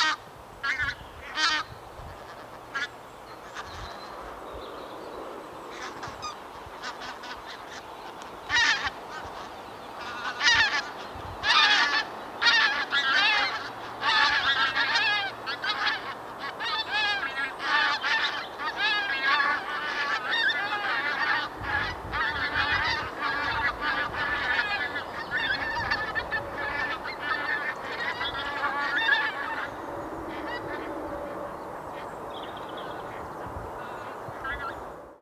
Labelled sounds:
Pink-footed Goose (Anser brachyrhynchus)